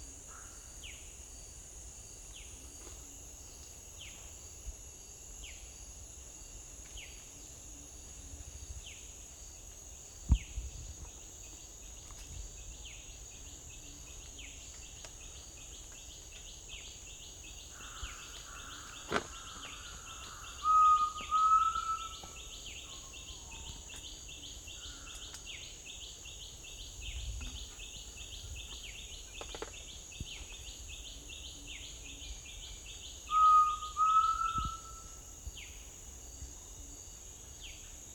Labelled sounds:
Bornean Peacock-Pheasant (Polyplectron schleiermacheri)
- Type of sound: call
- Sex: male
- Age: adult
- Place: Beluran District (near Beluran), Bahagian Sandakan, Sabah, Malaysia
- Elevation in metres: 700
- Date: 2023-03-26 16:26